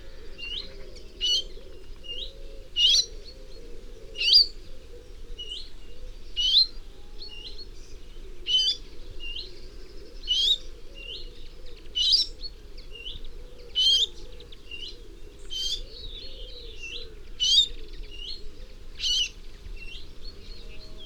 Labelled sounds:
Willow Warbler (Phylloscopus trochilus)
- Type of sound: call